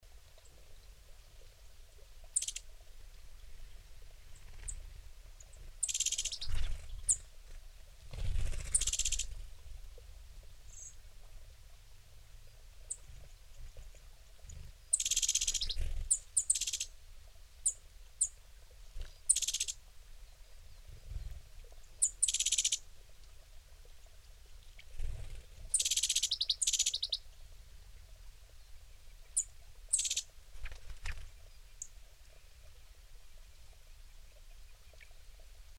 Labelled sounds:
Cirl Bunting (Emberiza cirlus)
- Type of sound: call, flight call
- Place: Sierra de Segura (near Don Domingo), Jaén, Andalucía, Spain
- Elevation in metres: 1700
- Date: 2021-11-06